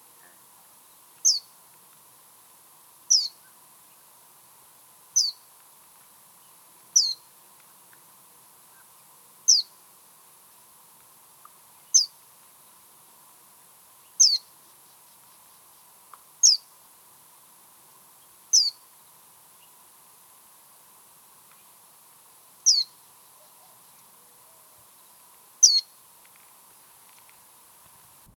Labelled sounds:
Verdin (Auriparus flaviceps)
- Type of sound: call